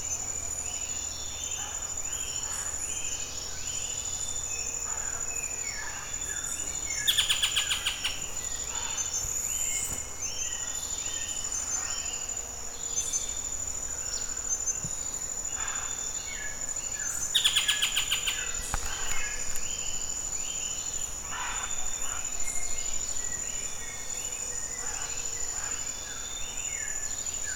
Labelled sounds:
Chiriqui Foliage-gleaner (Automolus exsertus)
- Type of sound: masl approx call